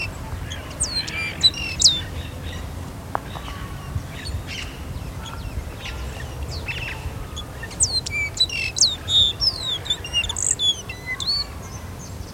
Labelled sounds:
Greyish Baywing (Agelaioides badius)
- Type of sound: song